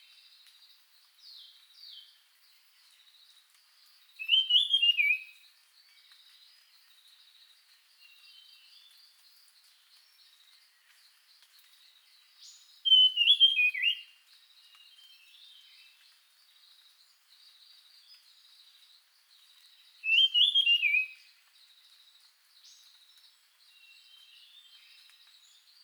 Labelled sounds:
Rufous-throated Fulvetta (Schoeniparus rufogularis)
- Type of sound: song